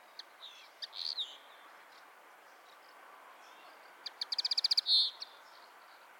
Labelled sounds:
Common Linnet (Linaria cannabina)
- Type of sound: song
- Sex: male
- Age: adult, juvenile
- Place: Poleski NP, Gmina Urszulin, Włodawa County, Lublin Voivodeship, Poland
- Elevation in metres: 170
- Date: 2023-07-19 06:25